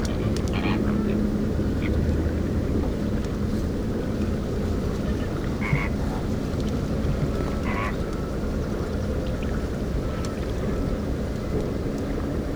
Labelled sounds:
Greater Flamingo (Phoenicopterus roseus)
- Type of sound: call